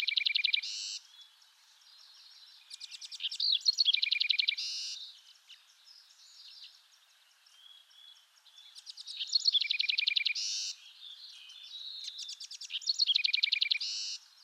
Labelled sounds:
House Wren (Troglodytes aedon)